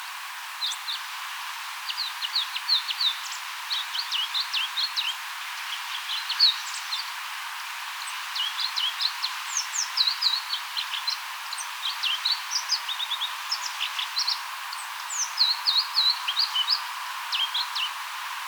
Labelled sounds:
Pallas's Leaf Warbler (Phylloscopus proregulus)
- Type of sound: song
- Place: Baikal Ringing Station, Tankhoy, Irkutsk, Russian Federation
- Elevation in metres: 440
- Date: 2018-05-24 05:06